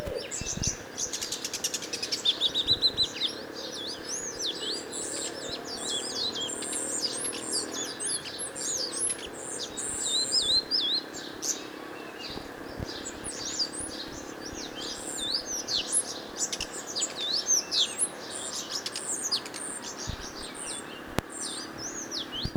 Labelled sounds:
White-eyed Slaty Flycatcher (Melaenornis fischeri)
- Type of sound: call, song
- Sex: female, male
- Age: adult
- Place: Naivasha East (near Naivasha), Naivasha, Nakuru County, Kenya
- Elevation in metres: 2100
- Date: 2023-06-13 06:30